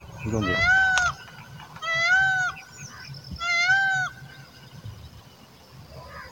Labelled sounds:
Indian Peafowl (Pavo cristatus)
- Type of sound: call
- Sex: male
- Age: adult
- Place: Peringassery, Theni, Tamil Nadu, India
- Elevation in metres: 380
- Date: 2021-04-10 06:30